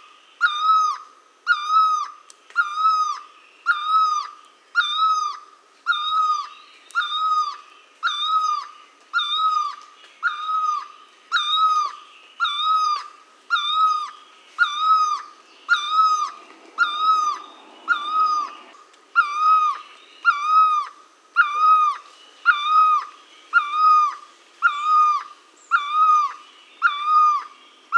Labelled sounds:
Great Barbet (Psilopogon virens)
- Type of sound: song